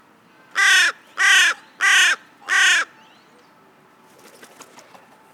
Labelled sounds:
Carrion Crow (Corvus corone)
- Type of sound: alarm call
- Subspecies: corone
- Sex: female
- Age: adult
- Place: Jardin des Plantes (near Paris), Arrondissement de Paris, Île-de-France, France
- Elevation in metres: 30
- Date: 2020-01-08 16:30
- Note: Ringed adult female W003 in territorial display against intruders. She takes off to confront them at the end of the recording. Distance: <3m Equipment: Tascam DR-100MkIII + Sennheiser ME66/K6 Edits: none